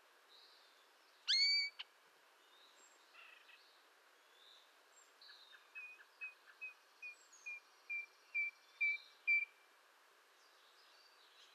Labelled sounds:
Eared Quetzal (Euptilotis neoxenus)